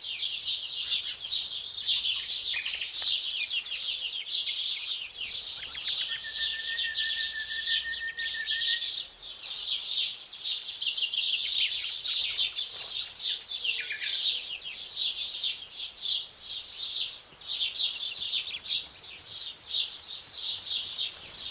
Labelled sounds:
House Sparrow (Passer domesticus)